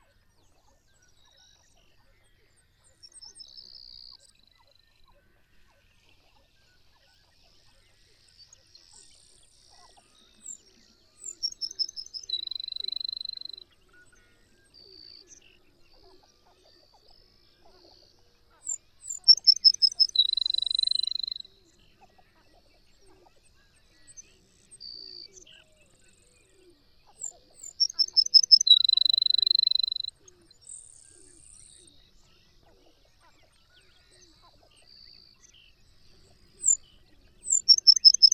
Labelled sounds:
Baird's Sparrow (Centronyx bairdii)
- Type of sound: song